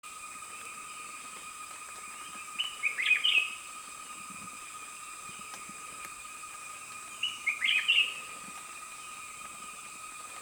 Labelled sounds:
Black-crested Bulbul (Rubigula flaviventris)
- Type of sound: song
- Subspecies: xanthorrhous
- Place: Tatkon, Yamethin, Naypyidaw Union Territory, Myanmar
- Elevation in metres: 440
- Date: 2015-10-26 08:00